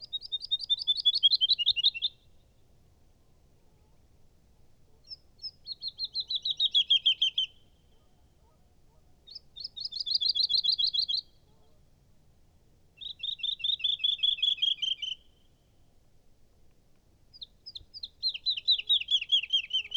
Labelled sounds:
Woodlark (Lullula arborea)
- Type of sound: song